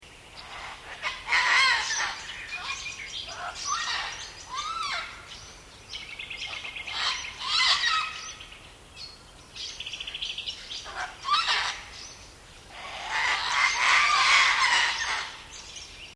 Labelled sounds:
Sulphur-crested Cockatoo (Cacatua galerita)
- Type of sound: call
- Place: Lawn Hill National Park, Queensland, Australia
- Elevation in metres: 170
- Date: 1990-07-05 08:00
- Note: conversational calls from 2 perched